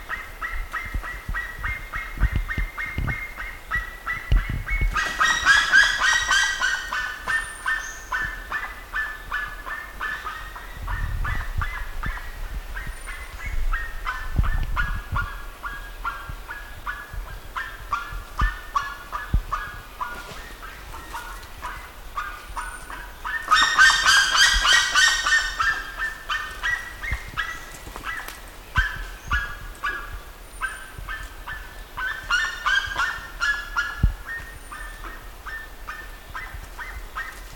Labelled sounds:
Cauca Guan (Penelope perspicax)